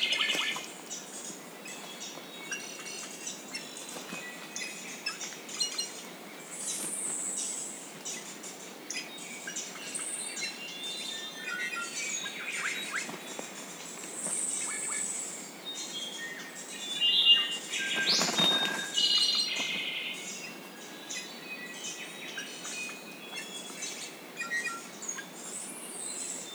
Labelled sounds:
Slate-colored Solitaire (Myadestes unicolor)
- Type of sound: song